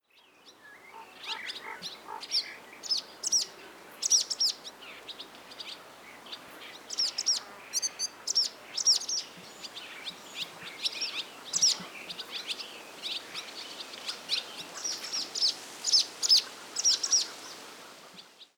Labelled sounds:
Barn Swallow (Hirundo rustica)
- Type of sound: flight call
- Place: Gmina Krzemieniewo (near Bojanice), leszczyński, Wielkopolskie, Poland
- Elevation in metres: 100
- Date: 2021-08-12 12:50
- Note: Countryside. ME 66, Tascam DR-100 MK III